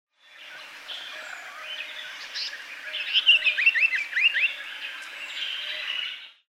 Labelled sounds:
African Paradise Flycatcher (Terpsiphone viridis)
- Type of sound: song
- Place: Kasanka National Park, Northern Province, Zambia
- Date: 2016-09-22 06:00